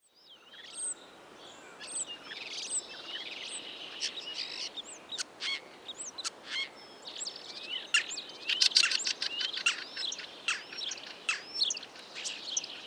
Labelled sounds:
Common Starling (Sturnus vulgaris)
- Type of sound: song
- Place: Meegomäe, Võru Parish, Võru maakond, Estonia
- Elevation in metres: 110
- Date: 2022-04-23 08:00